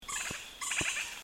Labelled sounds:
Crimson-crested Woodpecker (Campephilus melanoleucos)
- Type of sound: song
- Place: Otun Quimbaya (HQ/Sendero los Bejucos), Colombia
- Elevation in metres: 1900
- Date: 2018-08-25 15:00